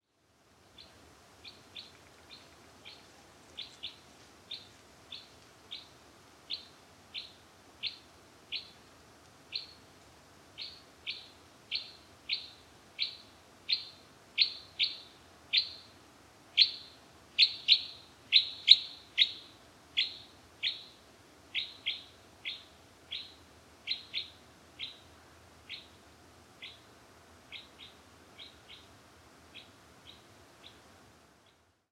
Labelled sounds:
Red Crossbill (Loxia curvirostra)
- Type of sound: flight call
- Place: Sönnerstgrundet, Umeå, Västerbottens län, Sweden
- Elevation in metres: 0
- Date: 2023-10-18 13:30
- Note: SNR 51dB (ISO/ITU). Call type N4/C